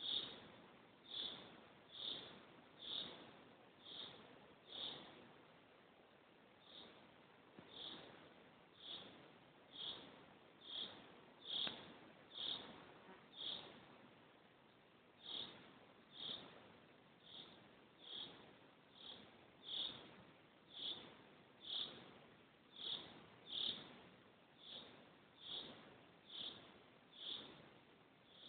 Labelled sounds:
Common Chaffinch (Fringilla coelebs)
- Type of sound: call